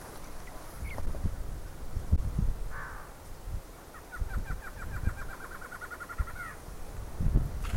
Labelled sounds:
Barred Antshrike (Thamnophilus doliatus)
- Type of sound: call, song
- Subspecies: capistratus
- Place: Maxaranguape, Maxaranguape, Rio Grande do Norte, Brazil
- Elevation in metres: 20
- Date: 2015-01-22 06:00